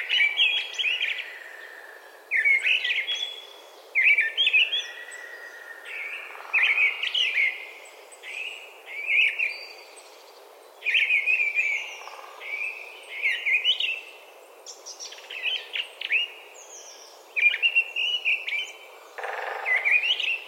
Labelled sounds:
Mistle Thrush (Turdus viscivorus)
- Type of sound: song